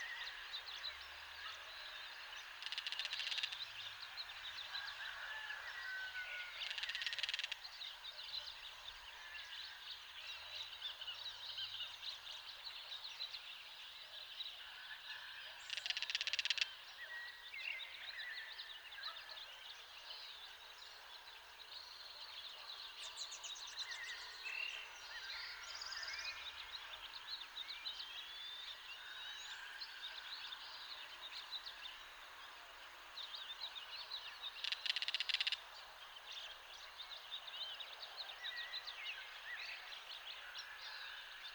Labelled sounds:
Crested Caracara (Caracara plancus)
- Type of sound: call